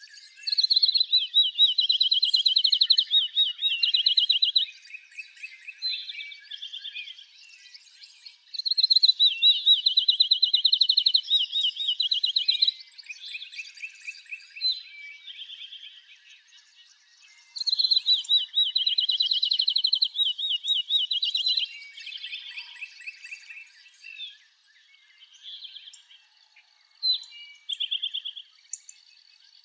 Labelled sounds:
Field Sparrow (Spizella pusilla)
- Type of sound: dawn song
- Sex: male
- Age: adult
- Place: Prairie State Park, MO, United States
- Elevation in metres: 260
- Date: 2023-05-09 05:50
- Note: not seen; dawn song (complex song)